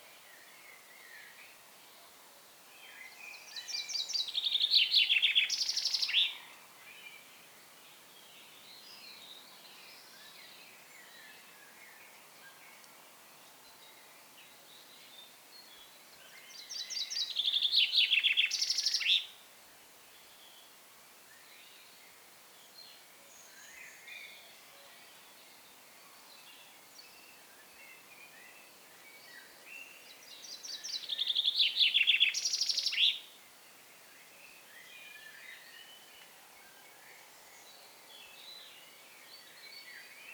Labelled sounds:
Common Chaffinch (Fringilla coelebs)
- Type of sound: song